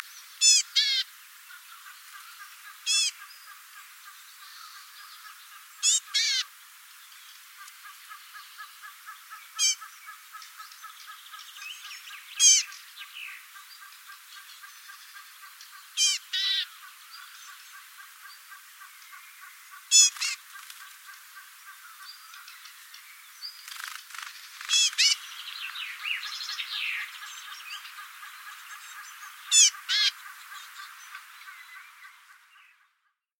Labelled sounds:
Willow Tit (Poecile montanus)
- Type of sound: call
- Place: Habkern, Interlaken District, Canton of Bern, Switzerland
- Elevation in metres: 1800
- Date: 2014-05-18 07:30